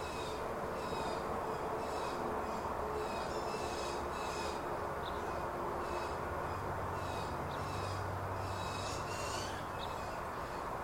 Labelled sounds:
Blue Jay (Cyanocitta cristata)